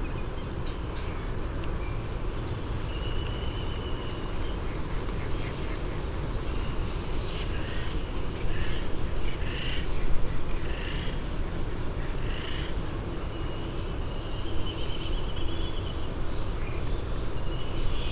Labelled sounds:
Laysan Albatross (Phoebastria immutabilis)
- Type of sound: call